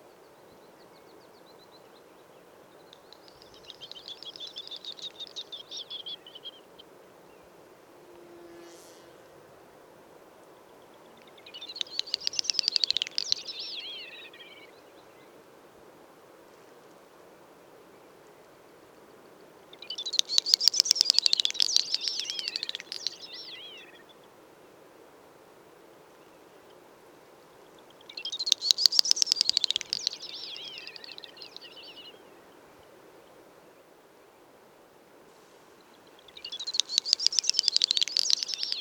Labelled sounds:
Great Snipe (Gallinago media)
- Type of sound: display